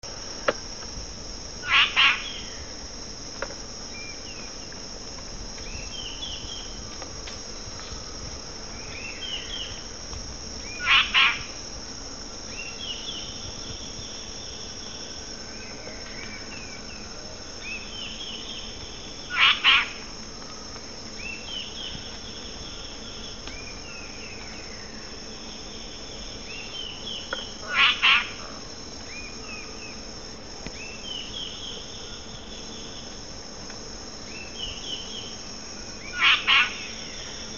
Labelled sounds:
Sulphur-bellied Tyrant-Manakin (Neopelma sulphureiventer)
- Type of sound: call
- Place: Antofagasta, Riberalta, Beni, Bolivia
- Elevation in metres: 135
- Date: 1997-07-18